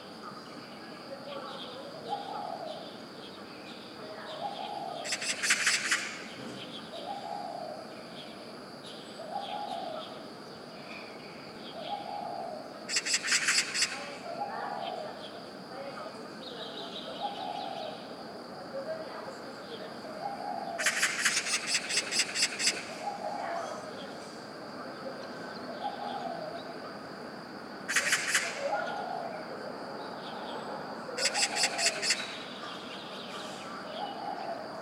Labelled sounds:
Oriental Magpie (Pica serica)
- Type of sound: call